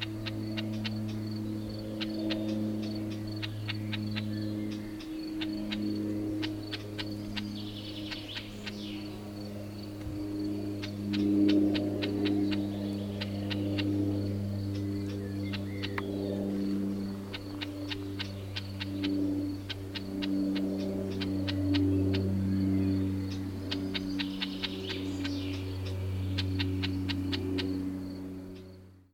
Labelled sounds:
Red-backed Shrike (Lanius collurio)
- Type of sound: alarm call